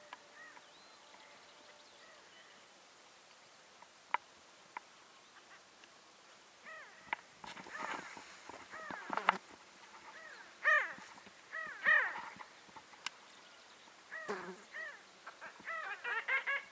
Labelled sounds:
Pin-tailed Sandgrouse (Pterocles alchata)
- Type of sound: flight call